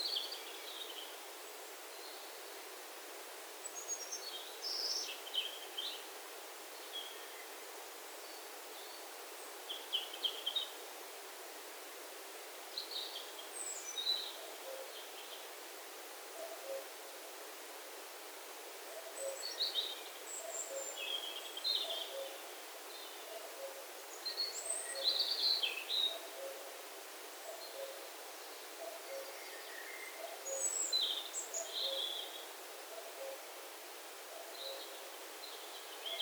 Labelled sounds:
European Robin (Erithacus rubecula)
- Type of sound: song